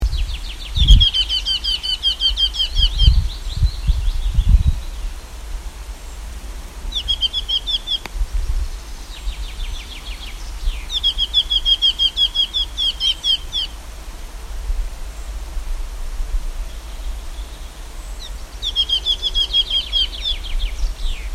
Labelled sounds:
Willow Warbler (Phylloscopus trochilus)
- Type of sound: alarm call, begging call
- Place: Great Britain, Highland, Scotland, United Kingdom
- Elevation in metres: 260
- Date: 2019-06-04 11:00